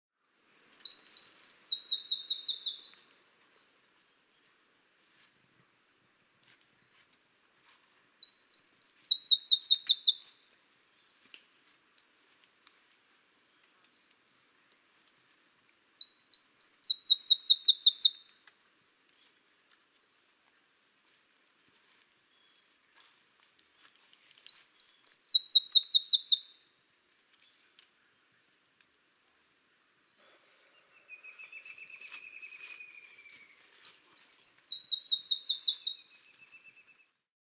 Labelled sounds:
Dull-mantled Antbird (Sipia laemosticta)
- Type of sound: song
- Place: Ibe Igar trail, Nusagandi, Panama
- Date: 2015-02-22 8:00